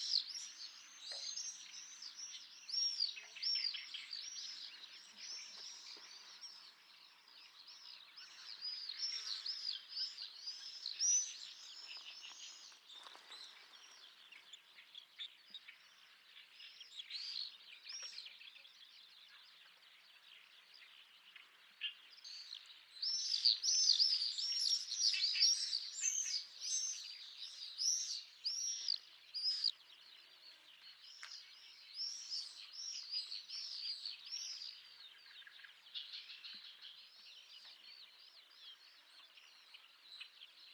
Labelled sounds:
Common Swift (Apus apus)
- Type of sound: call